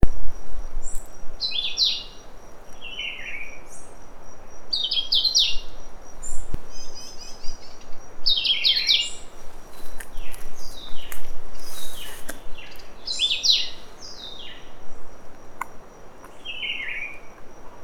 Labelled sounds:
Golden-fronted Greenlet (Pachysylvia aurantiifrons)
- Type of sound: song
- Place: Bosque El Algarrobo, Vereda San Pedro, Tamara, Casanare, Colombia
- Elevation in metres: 560
- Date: 2015-03-22 10:30
- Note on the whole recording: ID accurancy: 95%. Habitat: Dosel de Bosque secundario al lado de caño. Distance to mic: 12 m. Tascam DR-100MKII, internal mic. Reference: 150321_2122